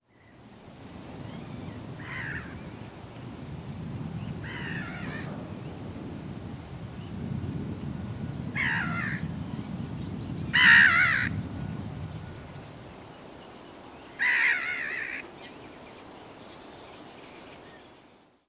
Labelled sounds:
Black-headed Gull (Chroicocephalus ridibundus)
- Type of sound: flight call
- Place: Marjal dels Moros (Sagunt), Valencia, Comunidad Valenciana, Spain
- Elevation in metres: 0
- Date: 2020-06-18 07:43
- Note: Grabado en el margen de una lámina de agua con carrizo y Tamarix